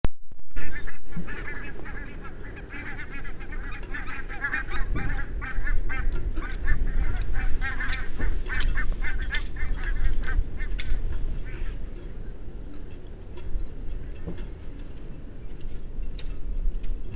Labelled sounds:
Barnacle Goose (Branta leucopsis)
- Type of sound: flight call
- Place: Waveney District (near Southwold), Suffolk, England, United Kingdom
- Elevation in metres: 0
- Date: 2014-11-11 07:42